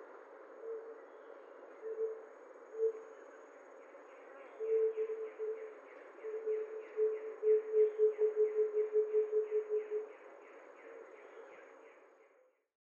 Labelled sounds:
Tambourine Dove (Turtur tympanistria)
- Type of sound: song